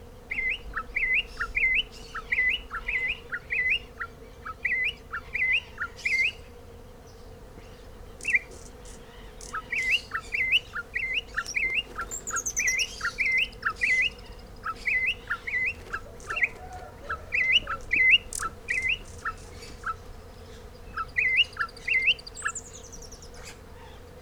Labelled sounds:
Campo Troupial (Icterus jamacaii)
- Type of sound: song
- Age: adult
- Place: Poções, State of Bahia, Brazil
- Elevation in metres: 850
- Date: 2023-08-25 05:50